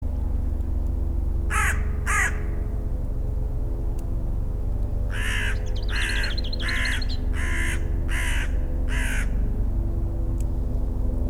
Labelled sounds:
Hooded Crow (Corvus cornix)
- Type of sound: call
- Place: Noyabrsk, Gorod Noyabr'sk, Yamalo-Nenetskiy, Russian Federation
- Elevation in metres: 90
- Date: 2018-05-31 10:00